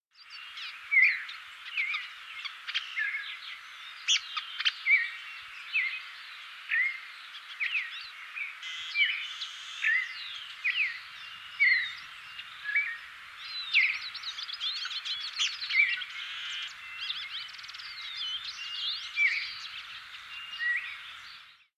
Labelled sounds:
Maranon Thrush (Turdus maranonicus)
- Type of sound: song
- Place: El Limon 2, Cajamarca, Peru
- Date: 2008-01-08 10:40
- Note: ID certainty 100%. (Archiv. tape 527 side A track 163 seq. B)